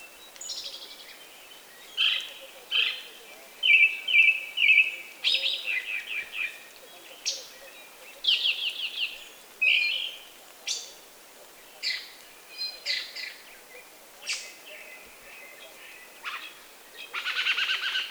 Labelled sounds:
Black Thrush (Turdus infuscatus)
- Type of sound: song